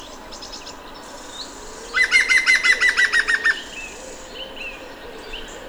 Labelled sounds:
European Green Woodpecker (Picus viridis)
- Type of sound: call, song
- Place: Saint-Servant, Morbihan, Bretagne, France
- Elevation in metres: 40
- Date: 2019-12-27 10:07
- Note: Tascam DR05 and Wildtronics parabole. One song